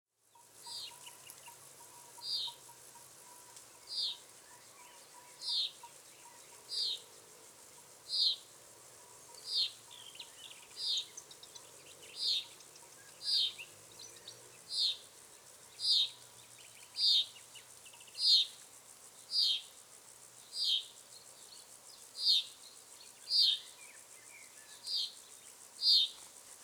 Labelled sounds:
Common Chaffinch (Fringilla coelebs)
- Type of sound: rain call
- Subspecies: transcaspia
- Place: Darkesh, Maneh Va Samalqan, North Khorasan Province, Iran
- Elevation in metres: 1400
- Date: 2022-04-29 16:10